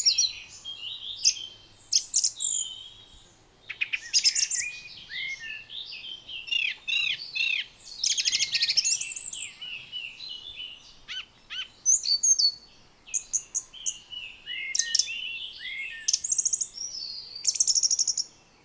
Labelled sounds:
Song Thrush (Turdus philomelos)
- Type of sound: song